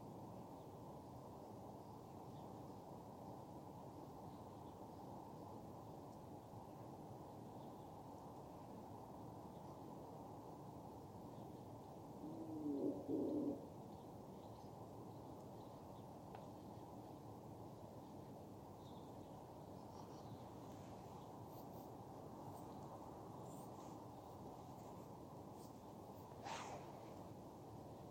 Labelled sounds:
Common Wood Pigeon (Columba palumbus)
- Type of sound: song